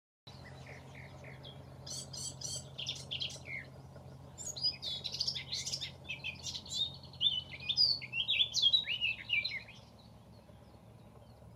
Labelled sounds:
Eurasian Blackcap (Sylvia atricapilla)
- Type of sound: imitation, song, mimicry/imitation
- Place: Slag heap, Stehelčeves, Kladno District, Central Bohemian Region, Czech Republic
- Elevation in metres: 360
- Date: 2022-04-29 07:30